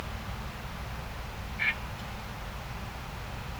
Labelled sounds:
Purple Heron (Ardea purpurea)
- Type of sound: nocturnal flight call
- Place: Châlons-en-Champagne, Marne, Grand Est, France
- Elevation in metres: 80
- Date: 2020-09-17 02:00